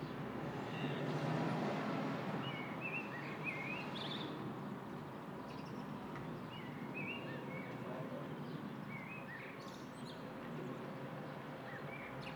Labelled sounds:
Common Blackbird (Turdus merula)
- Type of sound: song